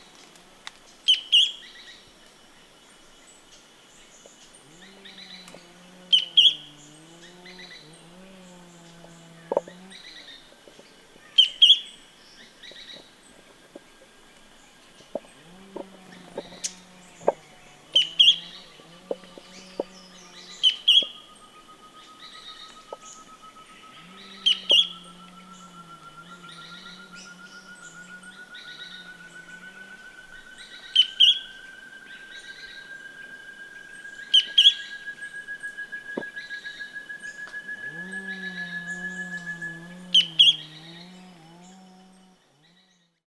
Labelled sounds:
Ferruginous Antbird (Drymophila ferruginea)
- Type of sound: canto